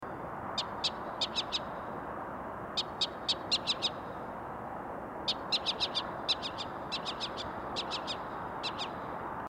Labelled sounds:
Little Owl (Athene noctua)
- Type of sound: call
- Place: North Warwickshire District (near Coleshill), Warwickshire, England, United Kingdom
- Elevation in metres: 90
- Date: 2013-07-18 21:30